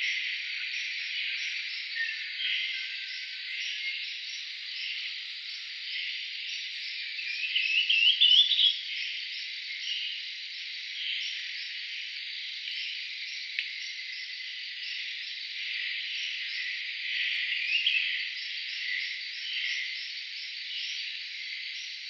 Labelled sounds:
Wedge-billed Woodcreeper (Glyphorynchus spirurus)
- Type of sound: song